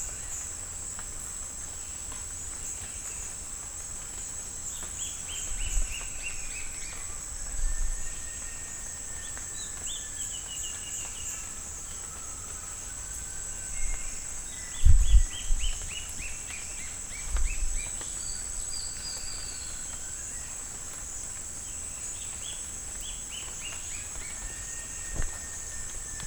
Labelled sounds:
White-flanked Antwren (Myrmotherula axillaris)
- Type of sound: song